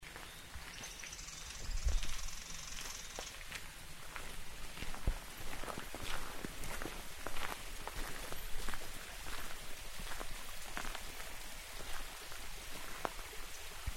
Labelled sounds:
Yellow-headed Manakin (Chloropipo flavicapilla)
- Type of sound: song
- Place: Reserva La Romera, Sabaneta, Antioquia, Colombia
- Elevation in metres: 2000
- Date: 2013-05-16 11:00
- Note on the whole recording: Interactions of almost 3 individuals